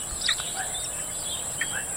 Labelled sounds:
Cinnamon Bittern (Ixobrychus cinnamomeus)
- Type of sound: alarm call, flight call
- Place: Penampang Rice Paddies, Penampang, Sabah, Malaysia
- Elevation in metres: 10
- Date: 2013-08-13 16:00